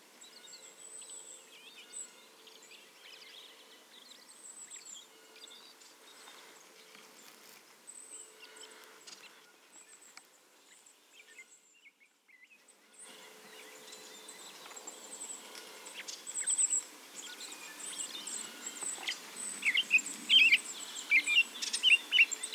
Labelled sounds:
American Robin (Turdus migratorius)